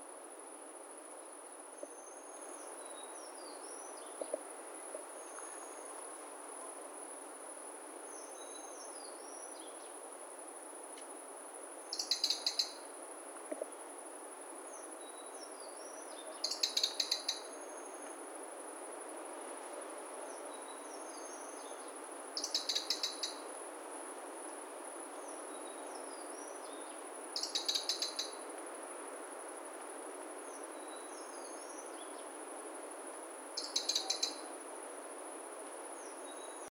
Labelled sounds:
Subdesert Brush Warbler (Nesillas lantzii)
- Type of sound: song?